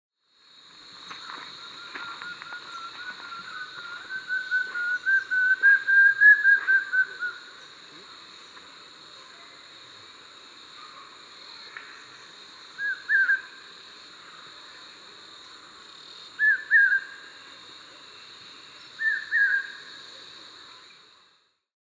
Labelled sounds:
Common Hawk-Cuckoo (Hierococcyx varius)
- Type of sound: call
- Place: Kitulgala tea plantations, Sri Lanka
- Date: 2016-03-22 10:30